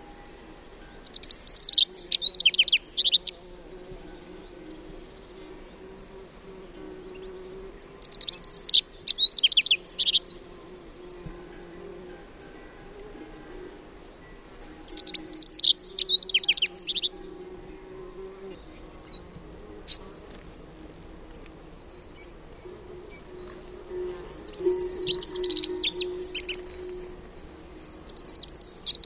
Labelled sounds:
Rock Bunting (Emberiza cia)
- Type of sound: song